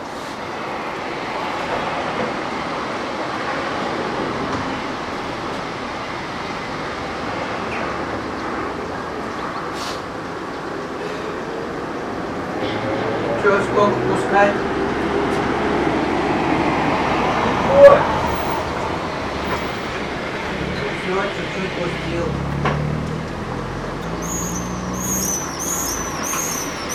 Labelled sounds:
Common Swift (Apus apus)
- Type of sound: call